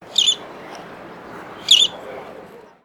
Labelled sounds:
Roseate Tern (Sterna dougallii)
- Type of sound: call
- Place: Ponta Delgada, Açores, Portugal
- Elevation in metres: 0
- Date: 2011-10-08 07:00